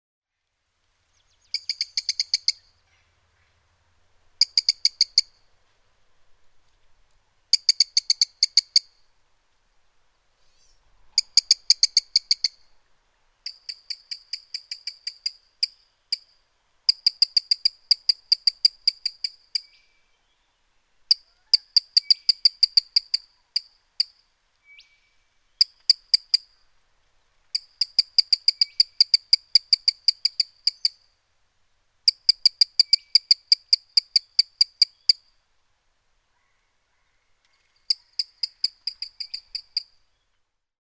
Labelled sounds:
Subdesert Brush Warbler (Nesillas lantzii)
- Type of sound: call
- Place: La Table, Toliara, Madagascar
- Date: 2012-10-17 17:30